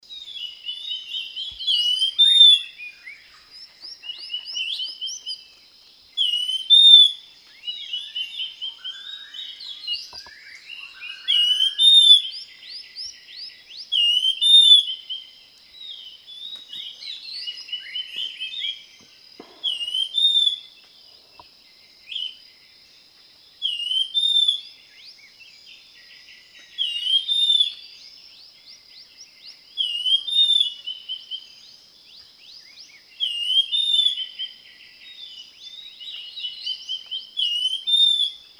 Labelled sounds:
Spot-necked Babbler (Stachyris strialata)
- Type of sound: song
- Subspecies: tonkinensis
- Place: Cuc Phuong National Park, Nho Quan District, Ninh Binh province, Vietnam
- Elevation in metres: 300
- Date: 2013-04-15 07:00